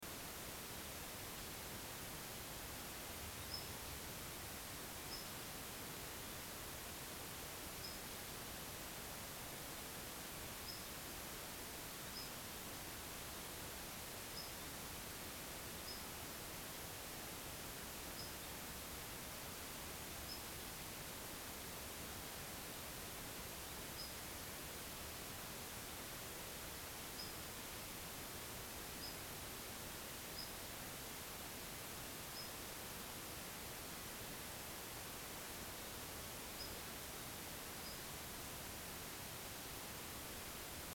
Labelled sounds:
Tree Pipit (Anthus trivialis)
- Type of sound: alarm call
- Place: Solsonès (near Sant Llorenç de Morunys), Lleida, Catalunya, Spain
- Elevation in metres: 950
- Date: 2021-08-20 06:32